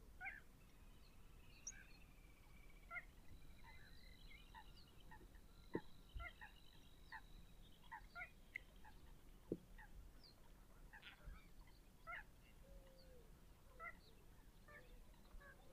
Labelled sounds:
Little Crake (Zapornia parva)
- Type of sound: song
- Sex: male
- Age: adult
- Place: Gmina Koniecpol (near Okołowice), Częstochowa County, Silesian Voivodeship, Poland
- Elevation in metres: 220
- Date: 2023-04-23 08:30
- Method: in the hand